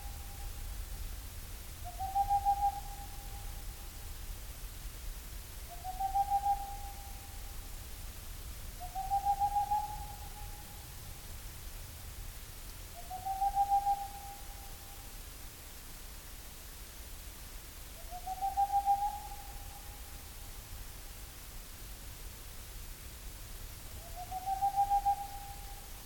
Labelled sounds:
Boreal Owl (Aegolius funereus)
- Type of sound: song